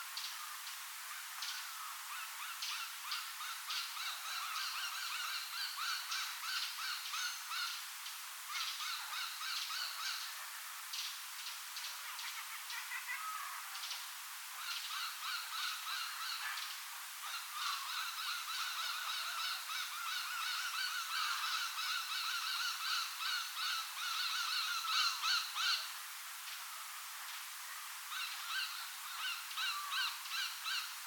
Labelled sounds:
Shelley's Greenbul (Arizelocichla masukuensis)
- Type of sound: call
- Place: Dibililo camp, Mafwemiro forest, Mpwapwa, Dodoma Region, Tanzania
- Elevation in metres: 1972
- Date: 2019-06-06 17:41